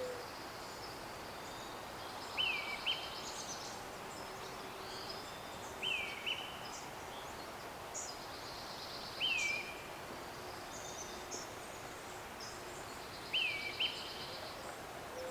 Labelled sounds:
Olive-sided Flycatcher (Contopus cooperi)
- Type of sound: call